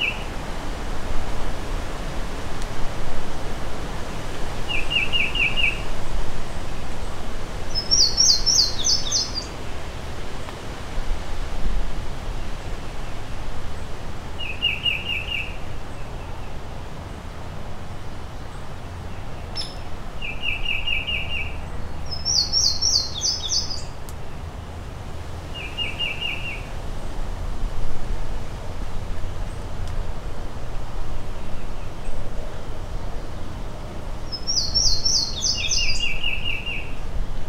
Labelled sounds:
Indigo Bunting (Passerina cyanea)
- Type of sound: song